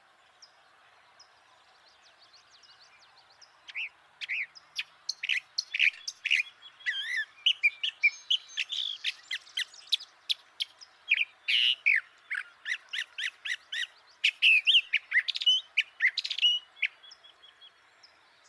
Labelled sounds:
California Thrasher (Toxostoma redivivum)
- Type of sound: song